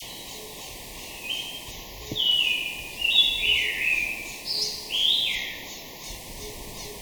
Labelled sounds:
Spot-throat (Modulatrix stictigula)
- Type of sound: song
- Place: Nyamigado camp (and day trips from here), Mafwemiro forest, Mpwapwa, Dodoma Region, Tanzania
- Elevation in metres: 1990
- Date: 2019-06-15 18:00